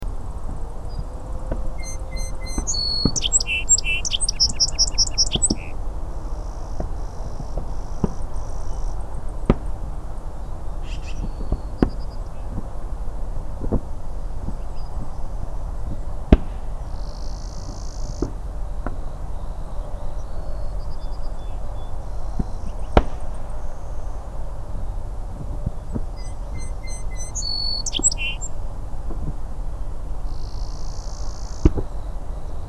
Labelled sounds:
Song Sparrow (Melospiza melodia)
- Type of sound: song
- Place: Wood Buffalo (near Fort McMurray), Division No. 16, Alberta, Canada
- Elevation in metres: 260
- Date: 2013-06-09 06:00